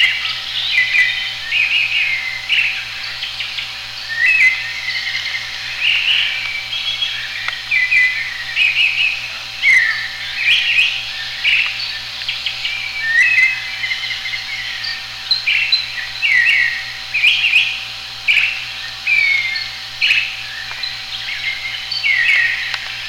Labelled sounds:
White-throated Thrush (Turdus assimilis)
- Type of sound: song